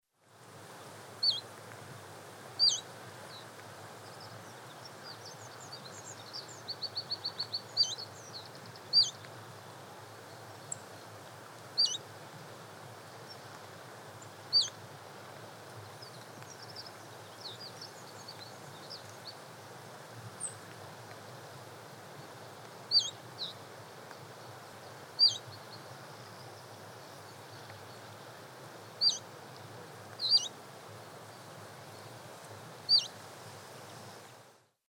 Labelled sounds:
Common Chiffchaff (Phylloscopus collybita)
- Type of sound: call
- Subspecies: abietinus
- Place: Björn, Uppland, Sweden
- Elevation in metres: 0
- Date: 2011-09-29 08:10
- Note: 'Sweeoo-calling' bird. The song in the background is from tape at a mistnet (Olive-backed Pipit)